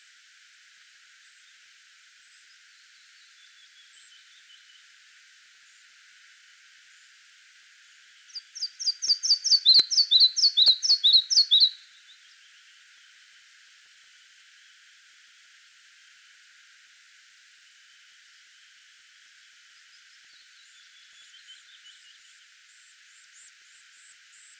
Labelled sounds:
Red-breasted Flycatcher (Ficedula parva)